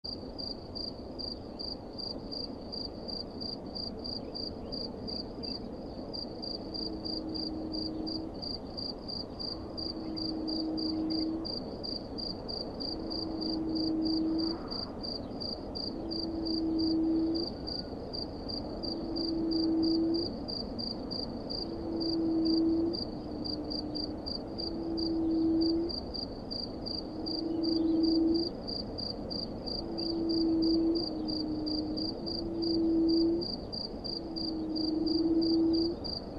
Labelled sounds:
Common Buttonquail (Turnix sylvaticus)
- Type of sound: song
- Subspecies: sylvaticus
- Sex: female
- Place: sidi moussa-oualidia, el jadida, marruecos, Morocco
- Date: 2017-06-23
- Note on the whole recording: Dos hembras de torillo cantando a la vez mientras delimitan las fronteras de sus territorios. Volví a repetir localidad en la parcela donde grabé el día 21 de junio pues se dio la peculiar circunstancia de que había dos hembras de torillo cantando a la vez pues sus territorios eran anexos. Coloqué dos grabadoras intentando que cada uno de los aparatos coincidieran cerca del cantadero de cada uno de los ejemplares. Por desgracia hay motores de gasolina cercanos que los lugareños utilizan para accionar bombas de agua con las que regar sus parcelas de cultivo, pero el audio tiene el suficiente interés ornitológico como para subirlo a la web aun con un fuerte filtraje el cual, por otra parte, no parece afectar al canto demasiado debido a su concreto rango de frecuencia sonora. El torillo andaluz tiene una interesante inversión en los papeles sexuales poco frecuente en las aves, ya que la hembra, que es más colorida y casi un tercio mayor que el macho, canta y defiende el territorio mientras que él es quien incuba y cuida de los polluelos